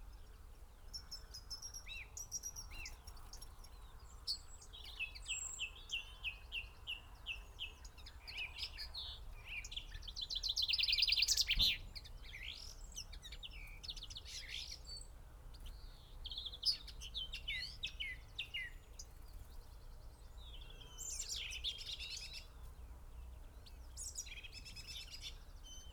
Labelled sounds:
Common Chaffinch (Fringilla coelebs)
- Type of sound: song